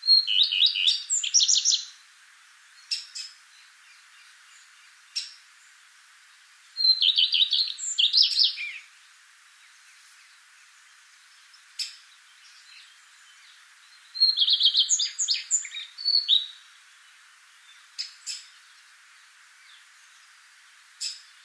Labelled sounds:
Common Redstart (Phoenicurus phoenicurus)
- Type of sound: Song